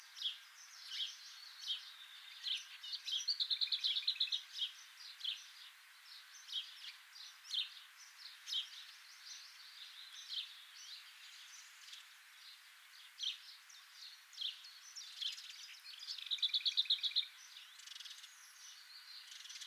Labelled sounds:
Lesser Whitethroat (Curruca curruca)
- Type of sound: song
- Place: Arnhem, Arnhem, Gelderland, Netherlands
- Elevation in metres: 10
- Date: 2016-04-16 09:50